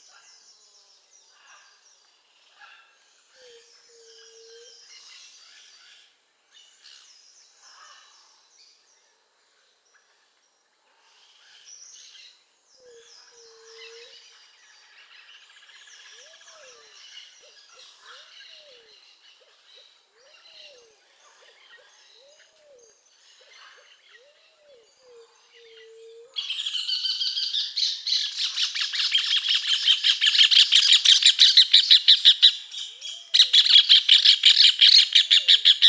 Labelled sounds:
Rufous Hornero (Furnarius rufus)